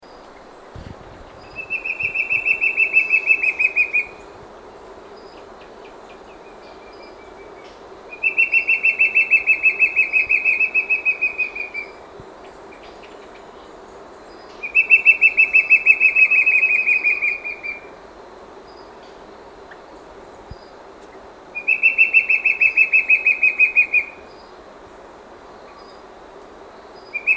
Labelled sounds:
Western Fire-eye (Pyriglena maura)
- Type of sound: song
- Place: El Incienso, Peru
- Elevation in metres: 2100
- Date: 2016-10-06 08:30